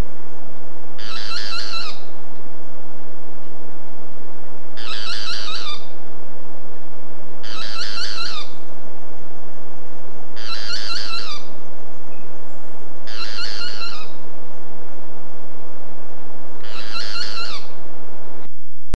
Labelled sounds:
Boat-billed Flycatcher (Megarynchus pitangua)
- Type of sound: call